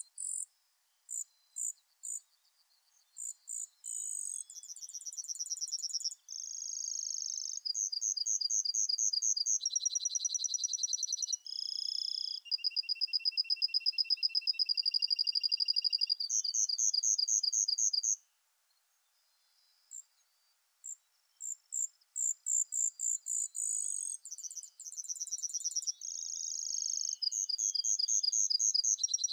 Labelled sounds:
Brewer's Sparrow (Spizella breweri)
- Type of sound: song